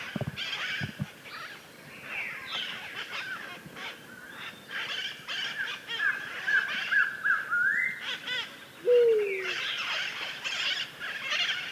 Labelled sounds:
Ochre-bellied Dove (Leptotila ochraceiventris)
- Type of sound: song